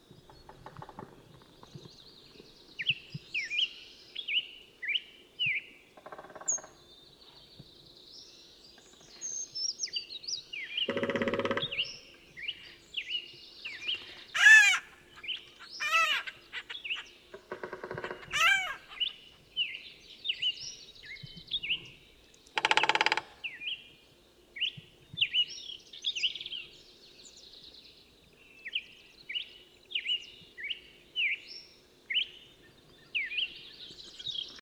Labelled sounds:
Hepatic Tanager (Piranga hepatica)
- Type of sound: song